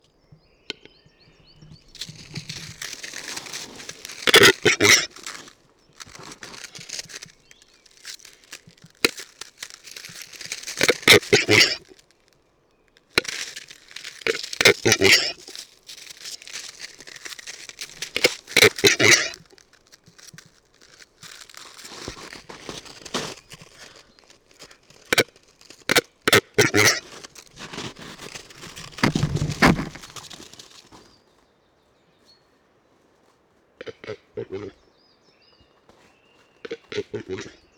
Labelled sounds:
Western Capercaillie (Tetrao urogallus)
- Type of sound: flight call, song
- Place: Grande-Rivière Château, Jura, Bourgogne-Franche-Comté, France
- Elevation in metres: 1100
- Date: 2021-04-14 06:30